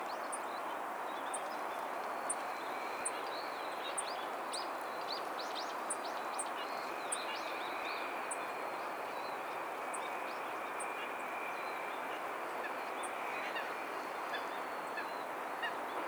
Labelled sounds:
Black-faced Bunting (Emberiza spodocephala)
- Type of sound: call
- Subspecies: personata
- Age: adult
- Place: Kasai Rinkai Park, Japan
- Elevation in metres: 10
- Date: 2023-12-27 06:30